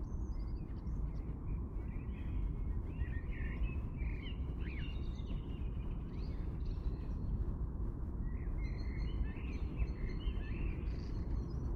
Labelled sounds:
Common Blackbird (Turdus merula)
- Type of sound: song